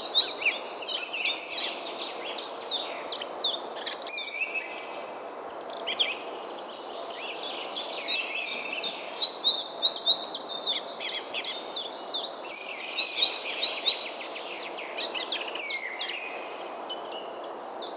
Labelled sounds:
Great Tit (Parus major)
- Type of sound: song